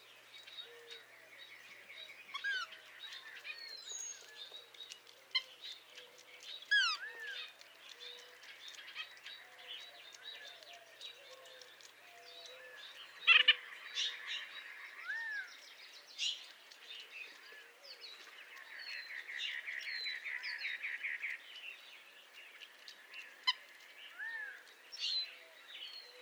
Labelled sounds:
White-breasted Nuthatch (Sitta carolinensis)